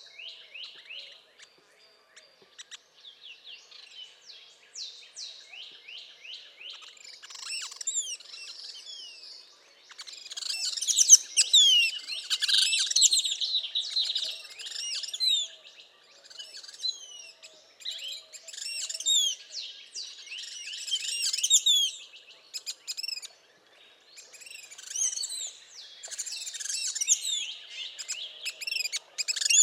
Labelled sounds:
Rose-throated Becard (Pachyramphus aglaiae)
- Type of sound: call